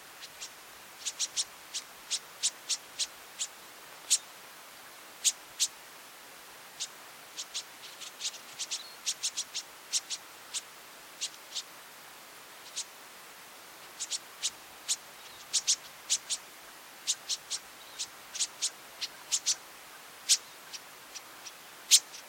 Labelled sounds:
Pearl-breasted Swallow (Hirundo dimidiata)